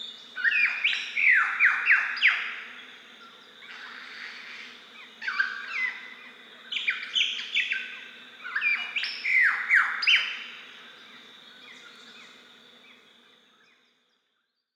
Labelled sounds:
Superb Lyrebird (Menura novaehollandiae)
- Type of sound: song